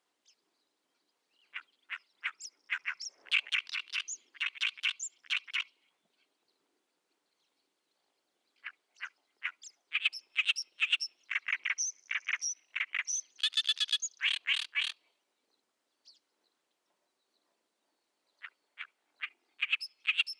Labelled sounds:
Oriental Reed Warbler (Acrocephalus orientalis)